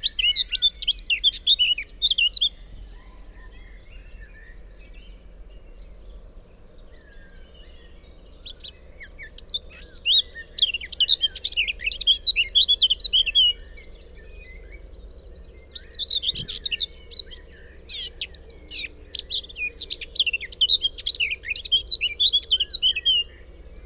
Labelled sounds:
Eurasian Blackcap (Sylvia atricapilla)
- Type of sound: song